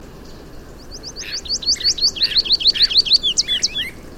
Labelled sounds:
Morelet's Seedeater (Sporophila morelleti)
- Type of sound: song
- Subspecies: morelleti
- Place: Mecayapan, Mecayapan, Veracruz, Mexico
- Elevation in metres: 320
- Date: 2017-06-26 08:30